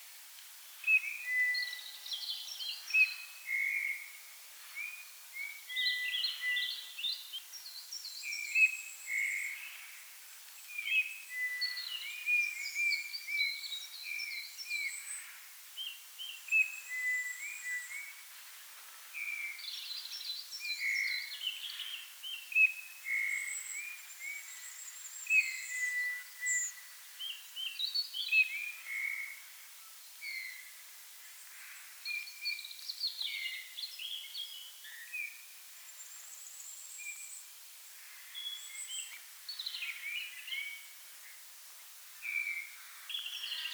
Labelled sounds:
Eurasian Bullfinch (Pyrrhula pyrrhula)